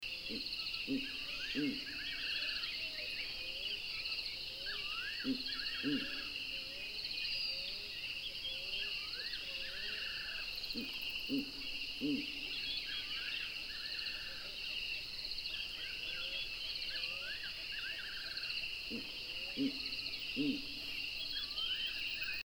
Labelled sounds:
Verreaux's Eagle-Owl (Bubo lacteus)
- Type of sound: call
- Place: Mmabolela Reserve, Limpopo, South Africa
- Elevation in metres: 750
- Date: 2014-11-21 04:00
- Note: Recorded during the pre-dawn in a dry river bed on the Limpopo River. I was about 1km away during this recording